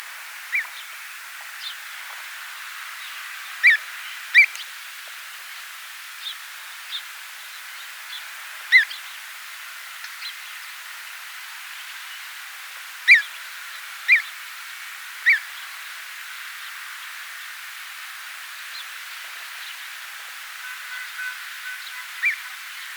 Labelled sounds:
Pied Avocet (Recurvirostra avosetta)
- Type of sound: alarm call, call
- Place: Almansil (near Almancil), Loulé, Faro, Portugal
- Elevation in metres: 0
- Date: 2019-07-05 13:30
- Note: calls or alarm calls of an adult with a small chick nearby